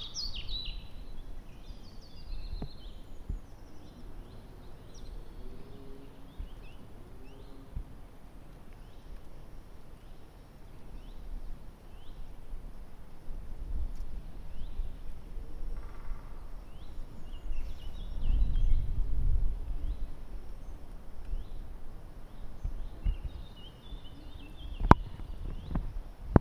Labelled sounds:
European Pied Flycatcher (Ficedula hypoleuca)
- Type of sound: song